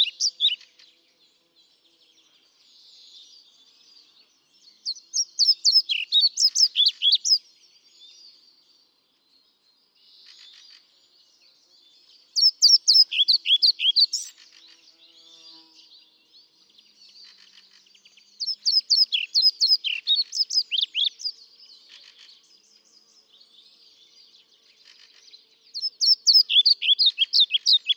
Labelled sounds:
European Pied Flycatcher (Ficedula hypoleuca)
- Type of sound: song